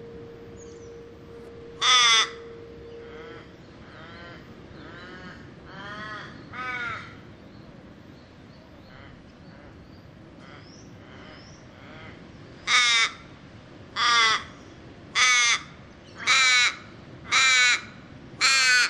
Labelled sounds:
Australian Raven (Corvus coronoides)
- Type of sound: call